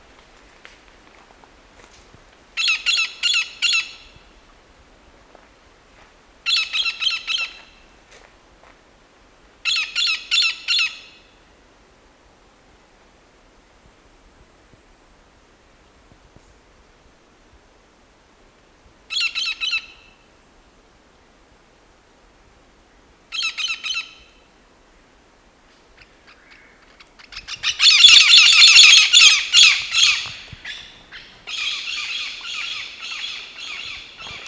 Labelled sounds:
Dusky Parrot (Pionus fuscus)
- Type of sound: call
- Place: Iwokrama River Lodge, Guyana
- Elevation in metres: 70
- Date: 2016-01-23 17:00